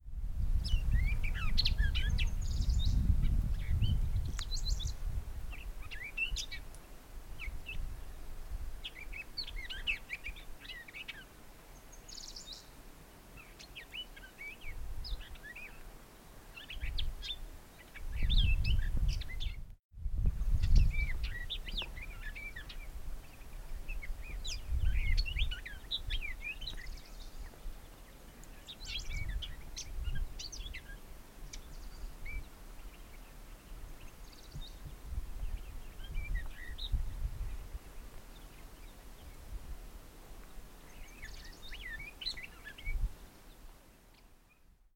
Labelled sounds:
Arabian Warbler (Curruca leucomelaena)
- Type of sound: song
- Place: Ayn Hamran, Dhofar, Oman
- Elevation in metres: 90
- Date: 2018-11-30 13:00